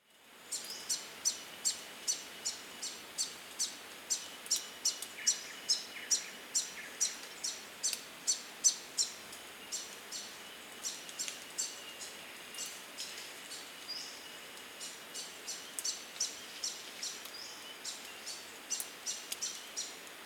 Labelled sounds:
Grey Fantail (Rhipidura albiscapa)
- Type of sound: call
- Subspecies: alisteri
- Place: Royal National Park, New South Wales, Australia
- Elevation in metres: 100
- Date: 2012-10-18 08:00